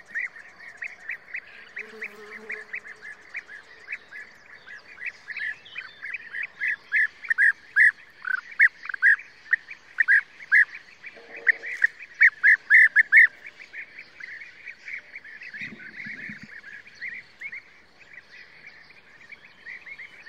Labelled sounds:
European Bee-eater (Merops apiaster)
- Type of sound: call